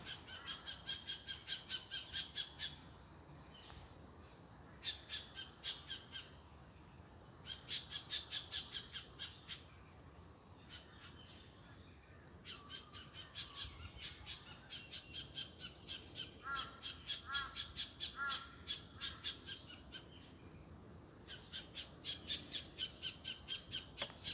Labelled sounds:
Lewin's Honeyeater (Meliphaga lewinii)
- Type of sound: alarm call
- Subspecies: lewinii
- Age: adult
- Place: Aspley, Brisbane City, Queensland, Australia
- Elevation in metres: 30
- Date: 2020-05-08 08:26
- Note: scolding call